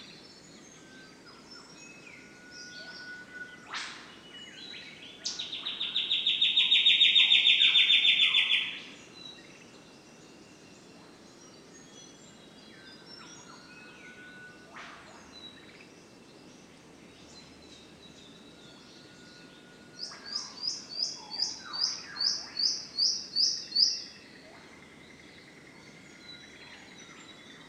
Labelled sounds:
Rufous Scrubbird (Atrichornis rufescens)